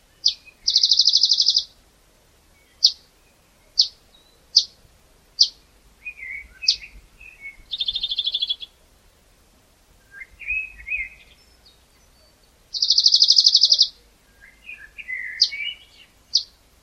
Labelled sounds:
Eastern Bonelli's Warbler (Phylloscopus orientalis)